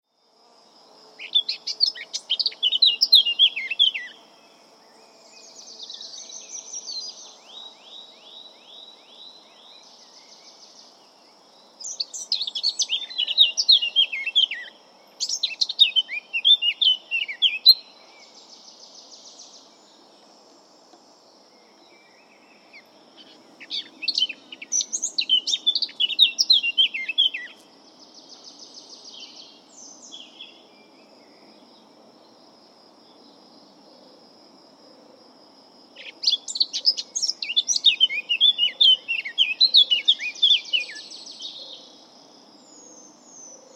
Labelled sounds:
Eurasian Blackcap (Sylvia atricapilla)
- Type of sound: song
- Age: adult
- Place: San Vicenzo de Marantes, Busto, Santiago de Compostela, A Coruña, Galicia, Spain
- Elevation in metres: 300
- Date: 2022-05-21 17:00
- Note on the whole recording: Some verses ending in disyllabic "leiern"